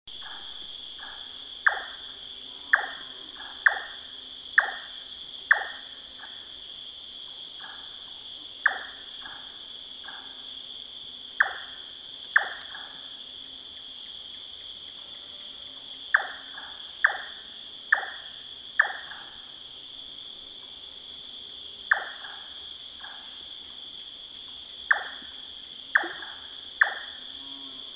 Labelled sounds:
Large-tailed Nightjar (Caprimulgus macrurus)
- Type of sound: song
- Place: Prey Veng, Preah Vihear, Cambodia
- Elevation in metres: 90
- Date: 2012-12-26 22:35